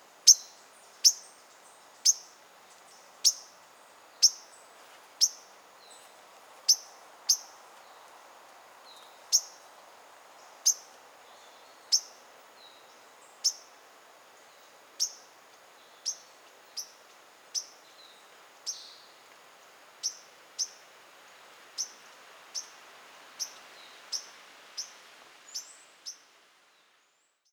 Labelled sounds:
Sulawesi Bush Warbler (Locustella castanea)
- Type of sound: call